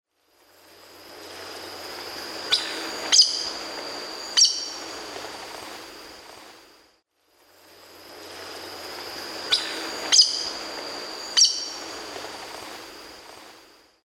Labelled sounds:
Pale-mandibled Aracari (Pteroglossus erythropygius)
- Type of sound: call
- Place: Pichincha: Mindo area, Ecuador
- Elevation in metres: 1500
- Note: Moore et al. 2013: Bird Sounds of Ecuador DVD Looped once, edited